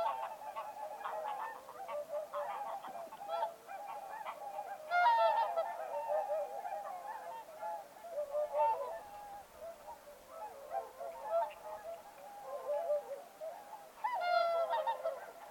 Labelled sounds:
Whooper Swan (Cygnus cygnus)